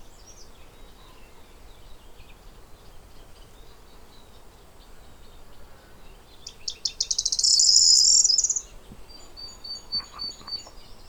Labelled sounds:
Corn Bunting (Emberiza calandra)
- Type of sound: song